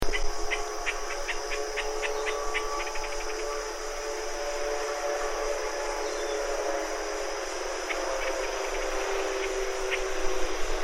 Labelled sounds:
Henna-capped Foliage-gleaner (Clibanornis rectirostris)
- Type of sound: call
- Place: Piracicaba, São Paulo, Brazil
- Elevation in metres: 500
- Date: 2011-02-05 11:00
- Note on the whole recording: FNJV 30338